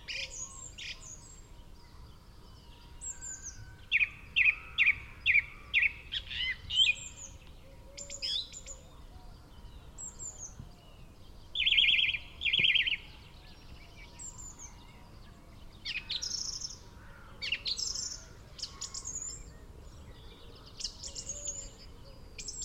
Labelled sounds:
Song Thrush (Turdus philomelos)
- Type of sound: song